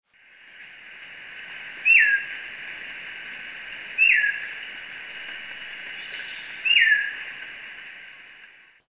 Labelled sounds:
White-breasted Wood Wren (Henicorhina leucosticta)
- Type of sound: call
- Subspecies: inornata
- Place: Esmeraldas: Playa de Oro, foothill zone ca. 7 km E of village, Río Santiago, Ecuador
- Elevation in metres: 130
- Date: 1998-01-12